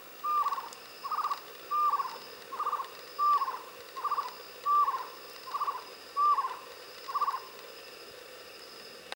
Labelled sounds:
African Barred Owlet (Glaucidium capense)
- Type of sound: song
- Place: Choma, Southern, Zambia
- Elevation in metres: 1300
- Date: 2015-05-08 11:00
- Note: Purring calls given in response to our playback